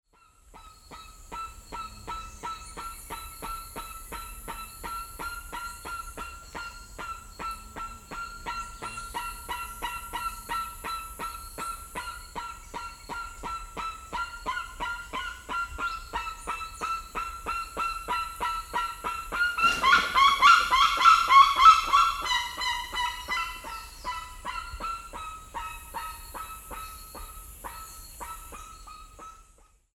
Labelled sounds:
Crested Guan (Penelope purpurascens)
- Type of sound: alarm call, call
- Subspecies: aequatorialis
- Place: Esmeraldas: Playa de Oro, foothill zone ca. 7 km E of village, Río Santiago, Ecuador
- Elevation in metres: 150
- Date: 1997-07-28